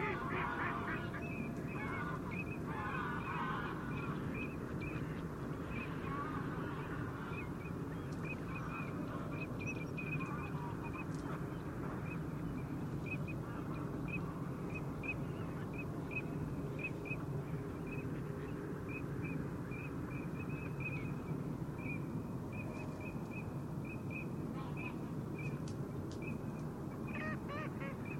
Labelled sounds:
Eurasian Teal (Anas crecca)
- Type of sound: call